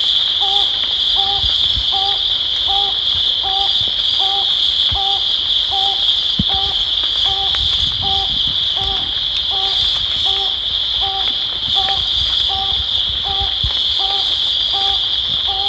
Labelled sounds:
Makira Owl (Athene roseoaxillaris)